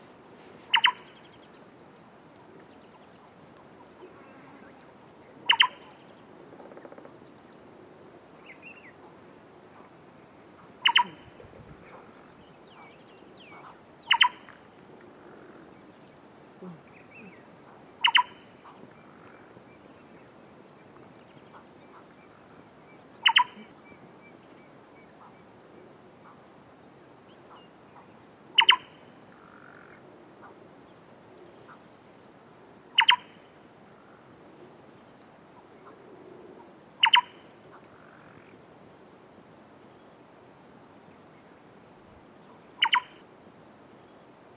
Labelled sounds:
Crimson-breasted Shrike (Laniarius atrococcineus)
- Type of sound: call
- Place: Kgalagadi South, Kgalagadi District, Botswana
- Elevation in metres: 1100
- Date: 2017-12-18 08:30